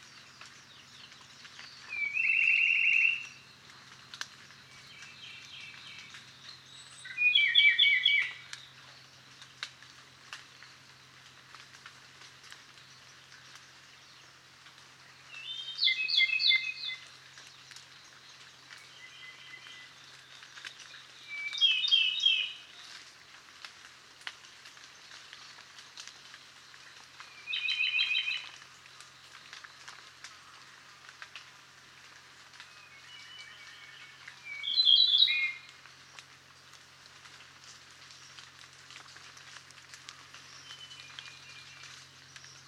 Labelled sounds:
Ryukyu Robin (Larvivora komadori)
- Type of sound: song